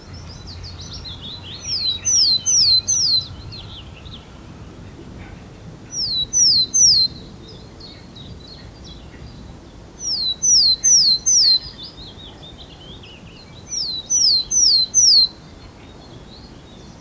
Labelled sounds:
Willow Tit (Poecile montanus)
- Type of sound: song
- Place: Rhineland-Palatinate (near Ulmen), Rheinland-Pfalz, Germany
- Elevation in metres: 440
- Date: 2017-04-07 11:25
- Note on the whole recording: Same bird as XC363753